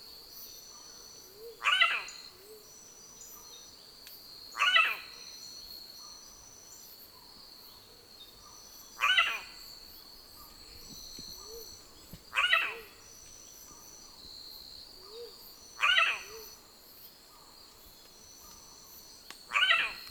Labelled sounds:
Flores Crow (Corvus florensis)
- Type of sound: call